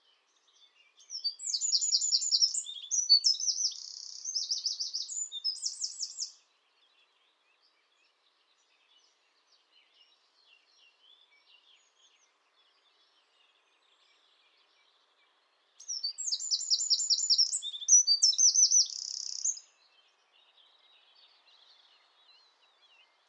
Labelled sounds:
Eurasian Wren (Troglodytes troglodytes)
- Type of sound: song
- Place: Arrondissement de Nantes (near Thouaré-sur-Loire), Loire-Atlantique, Pays de la Loire, La Sauterelle, France
- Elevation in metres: 10
- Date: 2022-05-06 07:34